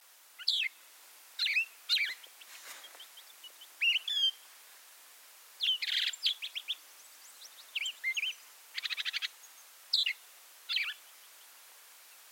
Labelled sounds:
Crissal Thrasher (Toxostoma crissale)
- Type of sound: song
- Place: Newberry Mountains, Clark County, Nevada, United States
- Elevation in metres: 1300
- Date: 2013-01-30 09:00
- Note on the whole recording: First cut of this individual